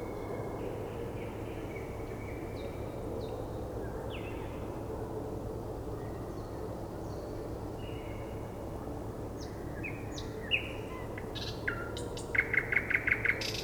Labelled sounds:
Thrush Nightingale (Luscinia luscinia)
- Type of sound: song